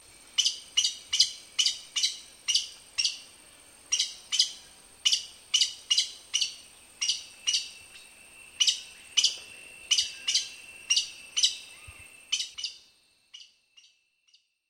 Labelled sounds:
Black-necked Aracari (Pteroglossus aracari)
- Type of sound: call
- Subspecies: atricollis
- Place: Angoulème, Mana, French Guiana
- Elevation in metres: 50
- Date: 2017-09-02 16:00